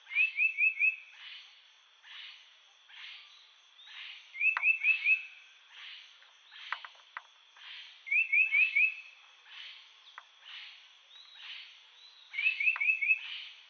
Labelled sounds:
Yellow-browed Shrike-Vireo (Vireolanius eximius)
- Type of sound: song
- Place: Reinita Cielo Azul ProAves Reserve, Santander, Colombia
- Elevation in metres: 1000
- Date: 2016-12-25 17:00